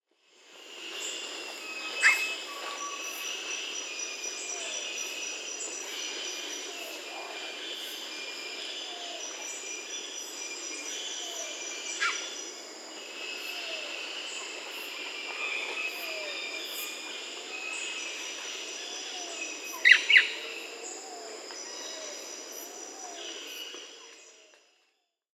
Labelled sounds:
White-streaked Friarbird (Melitograis gilolensis)
- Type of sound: call
- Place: Weda, Central Halmahera, North Maluku, Indonesia
- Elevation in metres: 80
- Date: 2019-09-01 08:00
- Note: A couple of 'chup' calls followed by a call at 0:20 which may also be this species